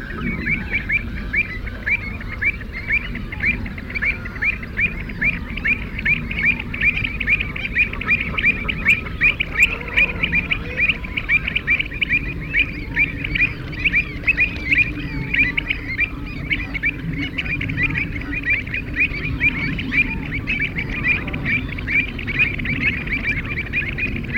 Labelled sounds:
Pied Avocet (Recurvirostra avosetta)